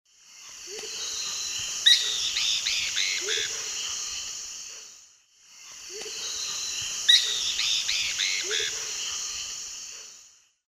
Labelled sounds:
Lesser Kiskadee (Philohydor lictor)
- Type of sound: call, alarm? call
- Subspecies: lictor
- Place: Orellana: Laguna Añangu ('Napo Wildlife Center'), s-bank Río Napo, Ecuador
- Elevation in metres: 225